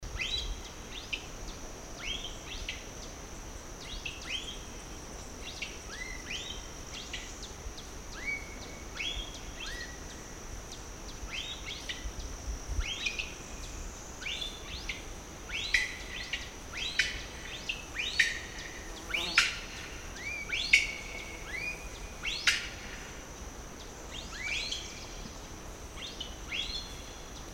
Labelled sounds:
Rufous-bellied Chachalaca (Ortalis wagleri)
- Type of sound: call
- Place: Sierra Álica, Nayarit, Mexico
- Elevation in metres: 2000
- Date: 2015-09-18 11:30